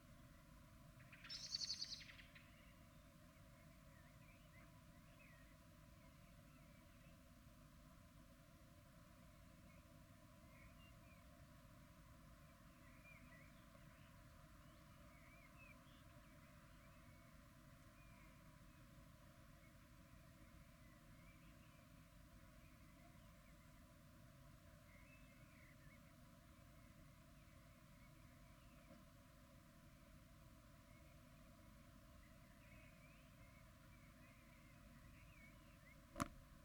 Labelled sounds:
Common Blackbird (Turdus merula)